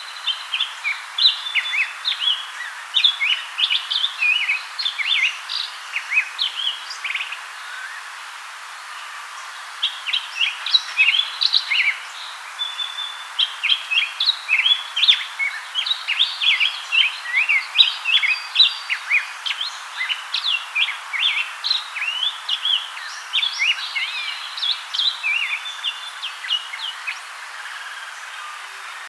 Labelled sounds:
Black-headed Grosbeak (Pheucticus melanocephalus)